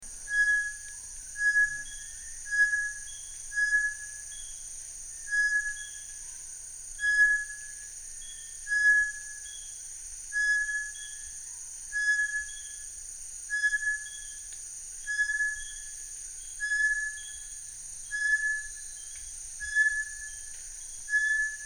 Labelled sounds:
Bartlett's Tinamou (Crypturellus bartletti)
- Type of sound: song
- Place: Parque estadual Chandless, State of Acre, Brazil
- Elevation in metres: 180
- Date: 2019-05-09 17:30